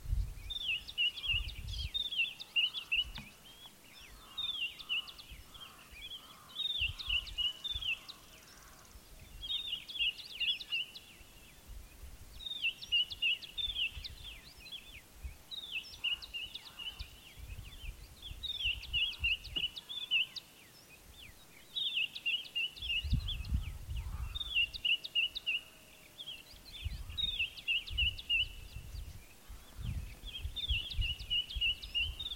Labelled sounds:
White-browed Scrub Robin (Cercotrichas leucophrys)
- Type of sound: song